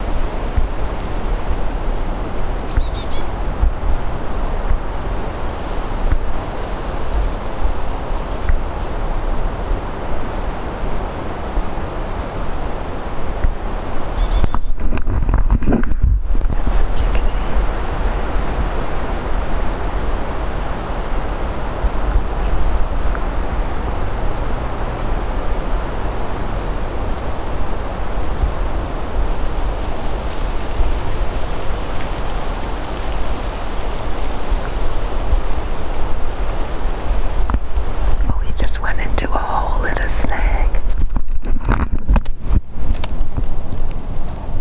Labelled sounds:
Carolina Chickadee (Poecile carolinensis)
- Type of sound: call
- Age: adult
- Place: St. Augustine Rd., Monticello, Jefferson County, Florida, United States
- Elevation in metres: 60
- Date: 2024-01-28 13:30
- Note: Unmodified recording. Quality B because of soft voice and some leaf flutter noise. Was recording bird as it foraged in trees alongside rural road, and was surprised to see it fly to a hole in a snag and enter it. The sounds on the recording are those made by it in the half minute or so before it entered the hole. It is likely the bird was female. The hole was about 20 feet up. Although I waited, it did not emerge from the hole and no other bird entered the hole. Other birds nearby in shrubs and trees included Tufted Titmouse, Blue-headed Vireo, Eastern Phoebe, Common Yellowthroat and Carolina Wren